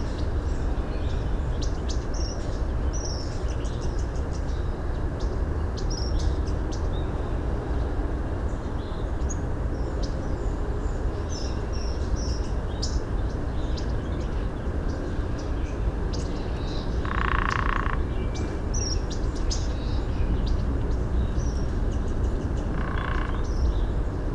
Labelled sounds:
Ladder-backed Woodpecker (Dryobates scalaris)
- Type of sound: drumming